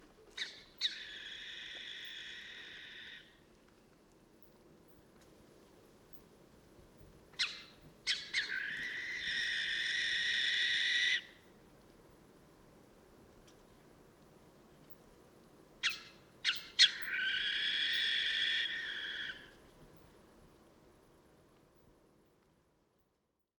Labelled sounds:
Western Barn Owl (Tyto alba)
- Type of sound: call
- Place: Chassey 21150, Côte-d'Or, Bourgogne-Franche-Comté, France
- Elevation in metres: 311
- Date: 2018-10-05 21:46